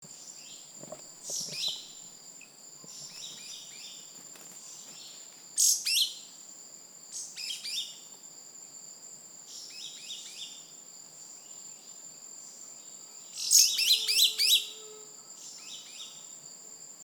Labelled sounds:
Yellow-green Grosbeak (Caryothraustes canadensis)
- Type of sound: song
- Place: RPPN Estação Veracel, Porto Seguro, Bahia, Brazil
- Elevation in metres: 90
- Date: 2013-05-15 06:30
- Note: FCF0973 - Fonoteca Casa da Floresta